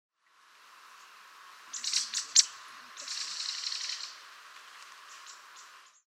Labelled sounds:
Chestnut Thrush (Turdus rubrocanus)
- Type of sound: call
- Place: Beishan National Forest Park, Qinghai, China
- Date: 2019-07-06 16:00